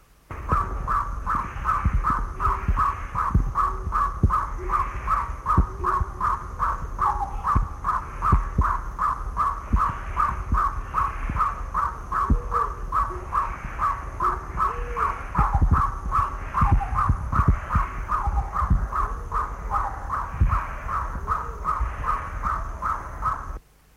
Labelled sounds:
Talaud Bush-hen (Amaurornis magnirostris)
- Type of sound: call
- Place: Talaud, Indonesia
- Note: Previously published on AVoCet as AV4812. Certainty: 100%. ID determined by: in response to playback of this call, an all-dark large rallid, something like an Amaurornis, but I wouldn't think itÕs A. olivacea, came out very briefly. It seems to be all darkish chocolate-colored with a pale blue very large bill.. GPS: estimate from Google Earth. Recorded 27 Aug-1 Sep 1996